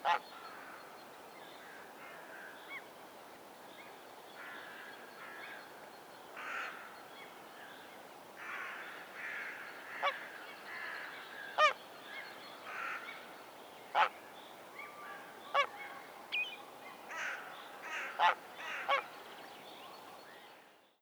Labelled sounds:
Greylag Goose (Anser anser)
- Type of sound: call